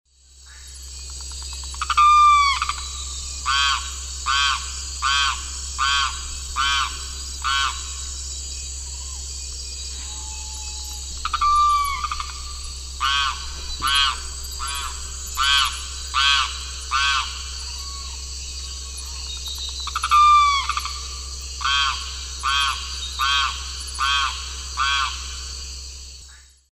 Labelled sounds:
Limpkin (Aramus guarauna)
- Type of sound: song
- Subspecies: guarauna
- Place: Sucumbíos: 'Sacha Lodge', n bank Río Napo, Ecuador
- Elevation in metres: 220